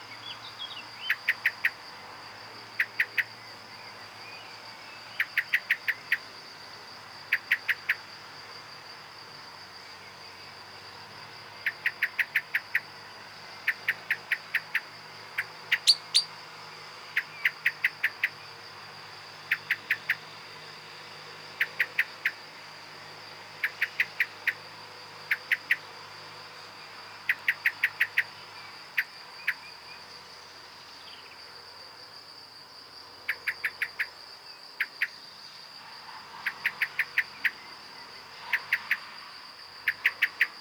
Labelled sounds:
Common Blackbird (Turdus merula)
- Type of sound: alarm call